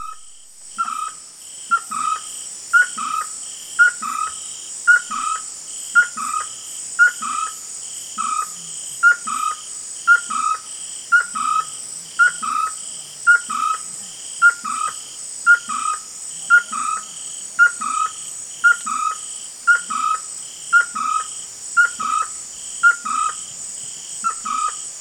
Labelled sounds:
Chestnut-headed Crake (Rufirallus castaneiceps)
- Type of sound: song
- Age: adult
- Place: Tierra Blanca, Loreto, Peru
- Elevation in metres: 170
- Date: 2013-06-15 17:30